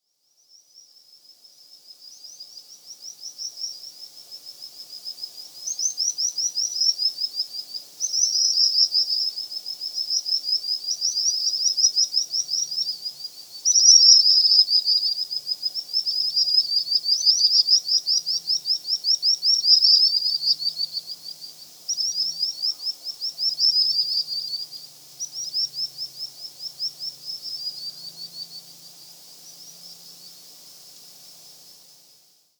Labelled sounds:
Common Sandpiper (Actitis hypoleucos)
- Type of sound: nocturnal flight call
- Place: Ida Gerhard, Netherlands
- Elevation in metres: 10
- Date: 2022-08-07 05:42